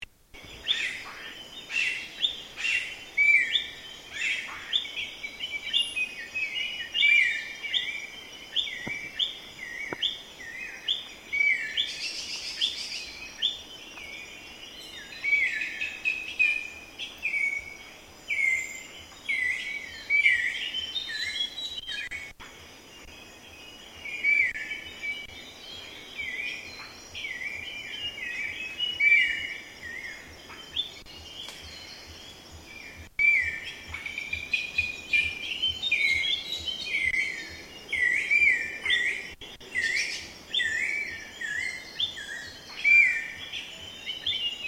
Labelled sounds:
Spotted Wood Kingfisher (Actenoides lindsayi)
- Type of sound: song
- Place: Negros; Mt. Canlaon, Philippines
- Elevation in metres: 800
- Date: 2010-05-04